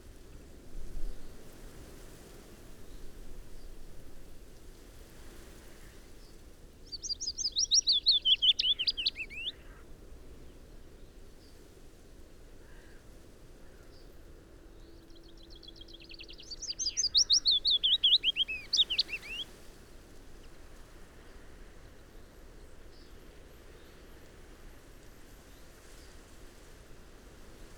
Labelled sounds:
Willow Warbler (Phylloscopus trochilus)
- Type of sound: song